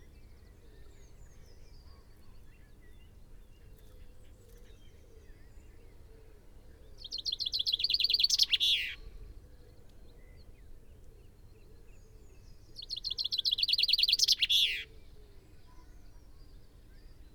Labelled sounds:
Common Chaffinch (Fringilla coelebs)
- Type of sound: song